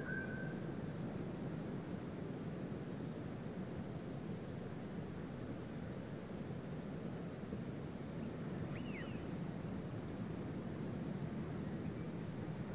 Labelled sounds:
Redwing (Turdus iliacus)
- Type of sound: nocturnal flight call